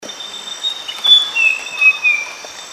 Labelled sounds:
Northern Fantail (Rhipidura rufiventris)
- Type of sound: song
- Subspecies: gularis
- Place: Ok Ma road, Tabubil, Western Province, Papua New Guinea
- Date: 2008-09-14